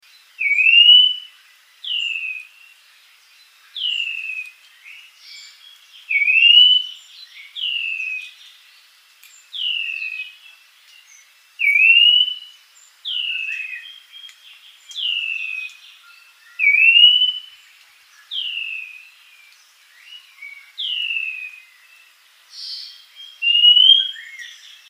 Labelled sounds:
Streaked Wren-Babbler (Gypsophila brevicaudata)
- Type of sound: song
- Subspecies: proxima
- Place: Bach Ma National Park, Vietnam
- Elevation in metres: 1000
- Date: 2010-03-15